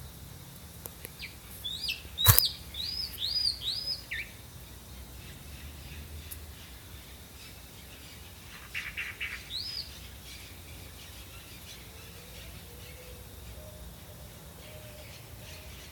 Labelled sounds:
Chalk-browed Mockingbird (Mimus saturninus)
- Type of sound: song